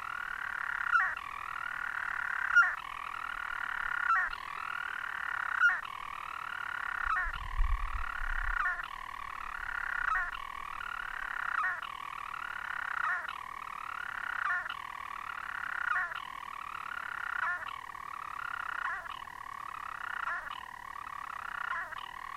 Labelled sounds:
European Storm Petrel (Hydrobates pelagicus)
- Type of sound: song